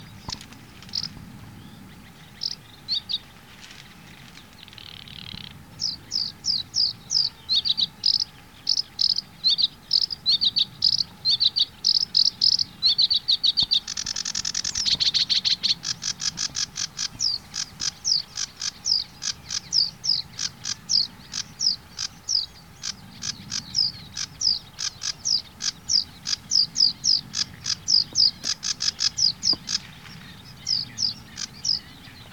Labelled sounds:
Sedge Warbler (Acrocephalus schoenobaenus)
- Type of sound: song
- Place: Gedser, Kroghage, Denmark
- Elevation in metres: 2
- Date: 2010-06-06 07:26